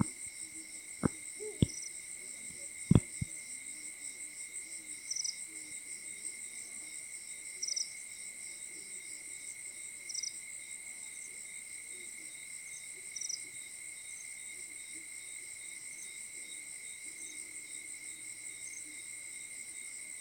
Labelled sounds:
Greyish Eagle-Owl (Bubo cinerascens)
- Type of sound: song